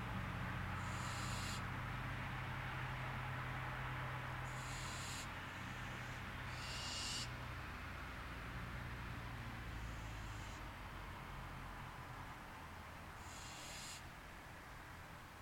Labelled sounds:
Western Barn Owl (Tyto alba)
- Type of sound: begging call